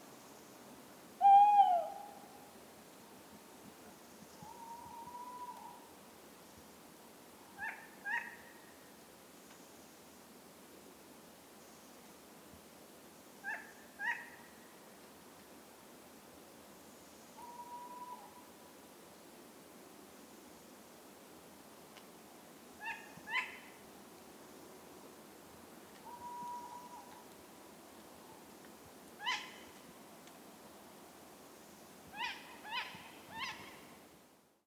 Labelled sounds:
Tawny Owl (Strix aluco)
- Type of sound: call